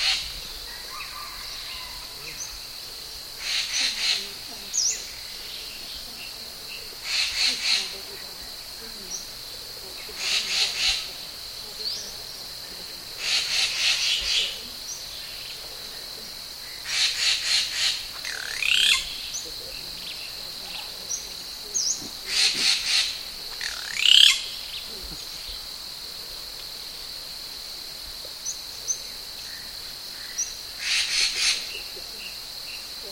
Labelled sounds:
Racket-tailed Treepie (Crypsirina temia)
- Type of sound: call